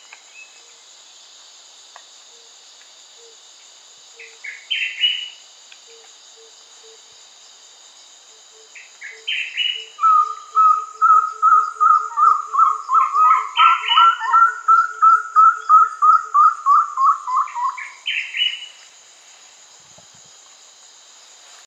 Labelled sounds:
Red-billed Dwarf Hornbill (Lophoceros camurus)
- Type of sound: song